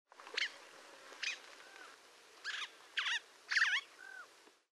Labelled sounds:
White-browed Sparrow-Weaver (Plocepasser mahali)
- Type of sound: call
- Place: Awash National Park, Ethiopia
- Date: 2015-12-05 11:00